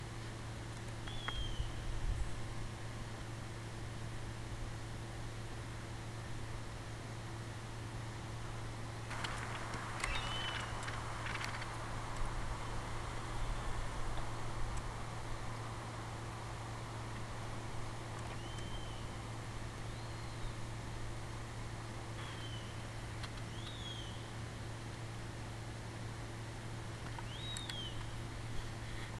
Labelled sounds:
Zone-tailed Hawk (Buteo albonotatus)
- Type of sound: song
- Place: Carretera al Nor-oeste de Rancho Ebenezer, Departamento de Francisco Morazán, Honduras
- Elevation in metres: 1700
- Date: 2020-07-16 07:00